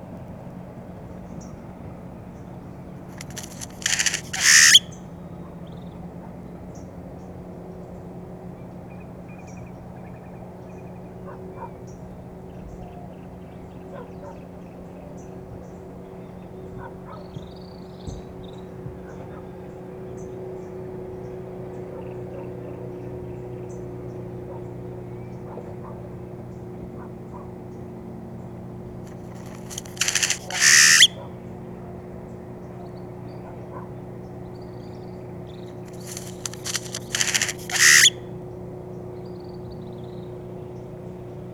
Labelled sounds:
Great-tailed Grackle (Quiscalus mexicanus)